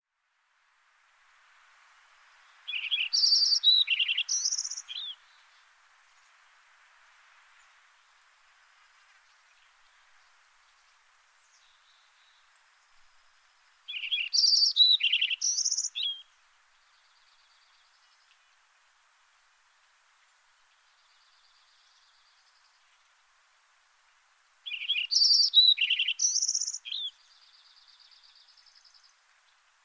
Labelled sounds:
Lincoln's Sparrow (Melospiza lincolnii)
- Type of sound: song
- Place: May Lake, Yosemite NP, California, United States
- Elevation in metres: 2700
- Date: 2007-06-28 14:44